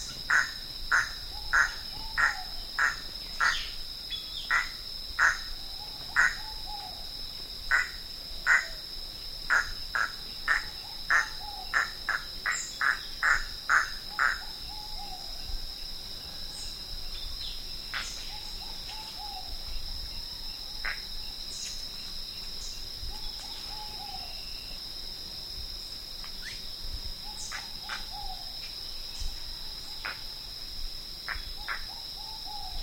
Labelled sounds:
White-mantled Barbet (Capito hypoleucus)
- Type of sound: call